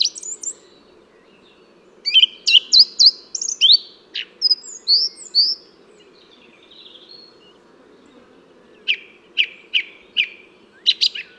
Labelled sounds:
Song Thrush (Turdus philomelos)
- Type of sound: song